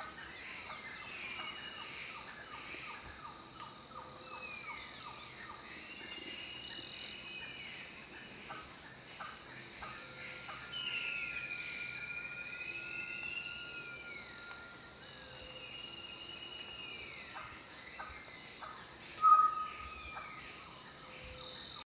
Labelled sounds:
Grey Tinamou (Tinamus tao)
- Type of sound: song